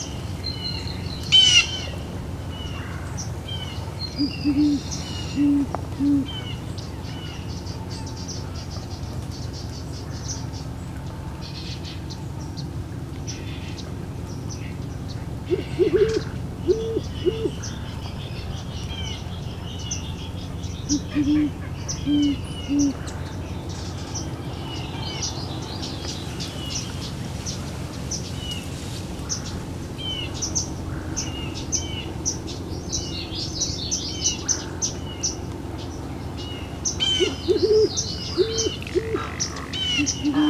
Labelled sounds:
Great Horned Owl (Bubo virginianus)